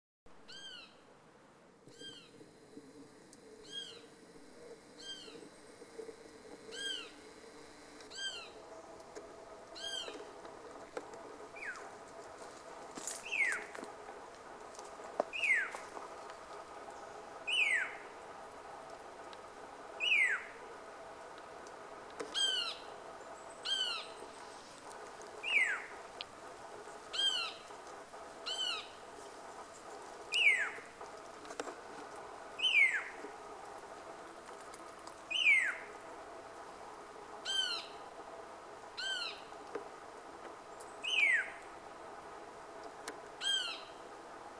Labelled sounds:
Ocellated Tapaculo (Acropternis orthonyx)
- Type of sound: call
- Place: Ventanas Peak Road, Jardin, Antioquia, W Andes, Colombia
- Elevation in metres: 2600
- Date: 2015-06-27 10:30